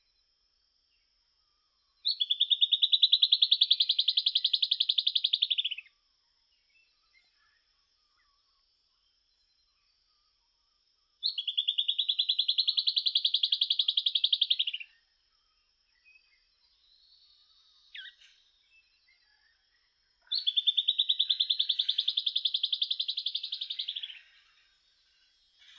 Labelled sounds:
Silvered Antbird (Sclateria naevia)
- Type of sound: song
- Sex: male
- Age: adult
- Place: Palestina, Baures, Itenez, Beni Department, Bolivia
- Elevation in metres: 170
- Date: 2020-11-02 05:44
- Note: with noise suppression